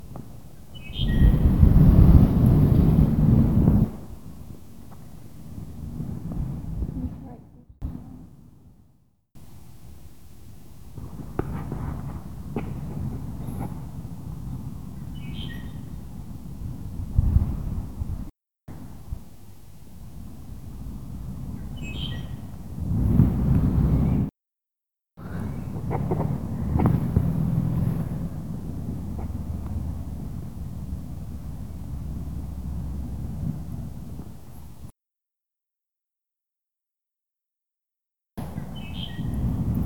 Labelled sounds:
Red-winged Blackbird (Agelaius phoeniceus)
- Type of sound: song
- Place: Sherwood, Washington County, Oregon, United States
- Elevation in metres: 70
- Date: 2017-03-12 17:00
- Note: Recording was only modified to remove background voices. Heard in suburban neighborhood on a wooded nature path. Was a relatively clear, sunny day. I never hear this call when I take my walks in the rain. The call usually consists of four syllables, though the first syllable is hard to hear in the recording